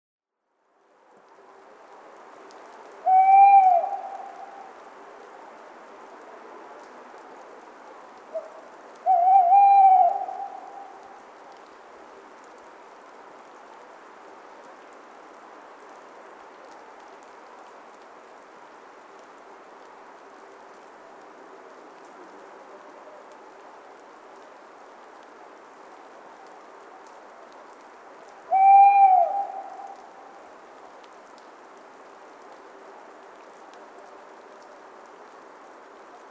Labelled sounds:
Tawny Owl (Strix aluco)
- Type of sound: song
- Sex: male
- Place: Kaitaa, Espoo, Uusimaa, Finland
- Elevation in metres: 10
- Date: 2015-02-01 18:00